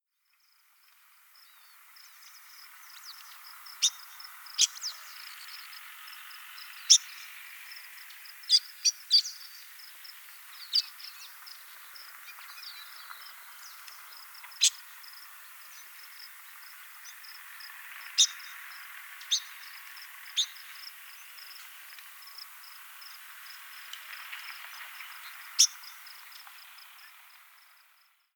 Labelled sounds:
Rüppell's Weaver (Ploceus galbula)
- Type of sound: call
- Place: Arta Region; 5.5 km SW Balbala, Ambouli River, Djibouti
- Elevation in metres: 70
- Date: 2014-05-09
- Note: dry riverbed with sparse scrub vegetation Field Number: DJ2014 JRS 05